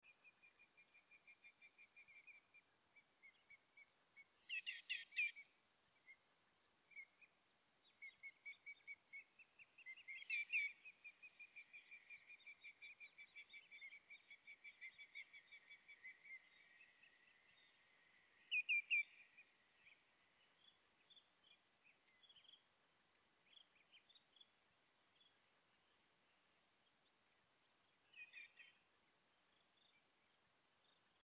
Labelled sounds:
Common Greenshank (Tringa nebularia)
- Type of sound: call, flight call
- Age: adult
- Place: Cape Nanhui, China
- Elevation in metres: 0
- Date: 2023-09-10 06:22